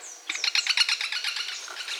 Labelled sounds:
White-backed Woodpecker (Dendrocopos leucotos)
- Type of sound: flight call
- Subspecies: uralensis
- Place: Road to Teplie Ozera, Irkutsk Oblast, Russian Federation
- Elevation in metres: 480
- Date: 2019-06-20 05:00